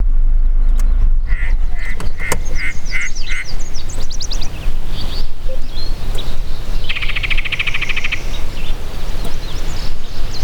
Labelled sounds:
Yellow-breasted Chat (Icteria virens)
- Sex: male
- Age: adult
- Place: Ogontz Bay area, Delta County, Michigan, United States
- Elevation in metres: 190
- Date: 2021-06-05 08:30
- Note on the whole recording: Photo of vocalizing bird is on Flickr. Song/call consists of unmusical mechanical sounds. Beginning and end of recording trimmed. No filtering or other modification made. Recording made from inside car with engine turned off, but it was windy. Camera clicks audible (Bird is rare here, and needed further documentation.) Bird was on a snag while it vocalized, and several smaller birds flew to the snag and landed on lower branches during the recording. The snag was in a marshy area with dense shrubs beneath it. At the end of its vocalization, it dove into one of those shrubs. Temp. was in the 60s and it was partly sunny